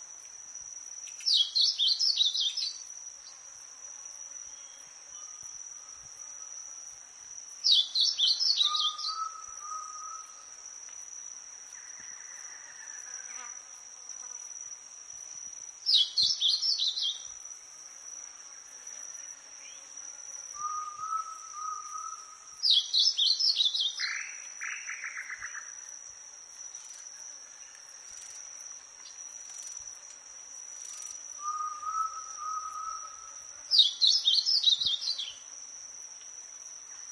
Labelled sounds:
Blackish-blue Seedeater (Amaurospiza moesta)
- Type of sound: song